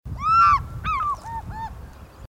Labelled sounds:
African Fish Eagle (Haliaeetus vocifer)
- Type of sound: call
- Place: Bishoftu, East Shewa, Oromia, Ethiopia
- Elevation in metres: 1900
- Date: 2015-01-07 14:55